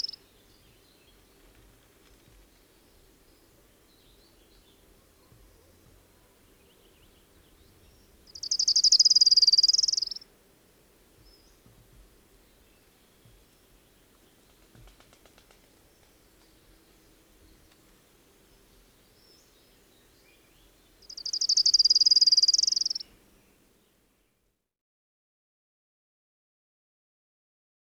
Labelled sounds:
Orange-crowned Warbler (Leiothlypis celata)
- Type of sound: song